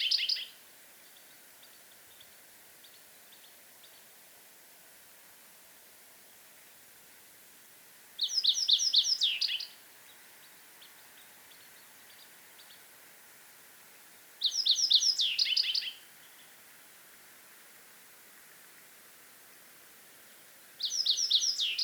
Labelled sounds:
Yellow-eyed Junco (Junco phaeonotus)